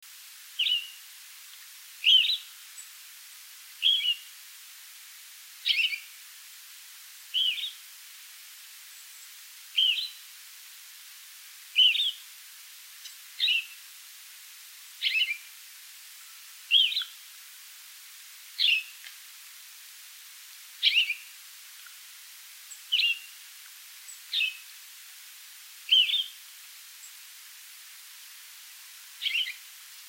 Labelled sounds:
Purple Finch (Haemorhous purpureus)
- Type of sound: song
- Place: William Finley NWR, Cabell Marsh Overlook, Benton County, Oregon, United States
- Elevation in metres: 90
- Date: 2019-02-17 13:34